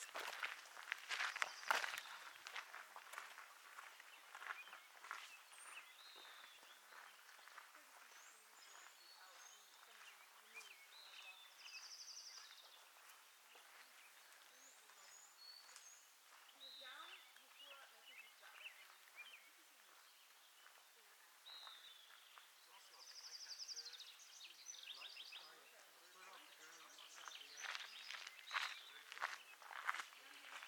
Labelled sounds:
Orange-crowned Warbler (Leiothlypis celata)
- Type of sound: song
- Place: CR27, north of Craig, Moffat County, Colorado, United States
- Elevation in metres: 2500
- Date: 2017-06-04 08:00